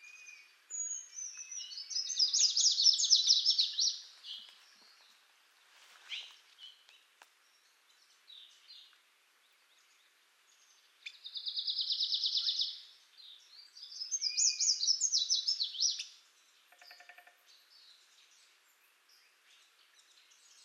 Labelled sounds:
Red-faced Warbler (Cardellina rubrifrons)
- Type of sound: song